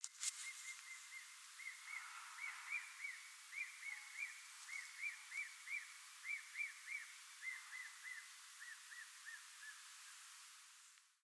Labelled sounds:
Spotted Thick-knee (Burhinus capensis)
- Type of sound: call
- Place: Khorixas, Kunene Region, Namibia
- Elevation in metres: 950
- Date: 2023-08-20 21:10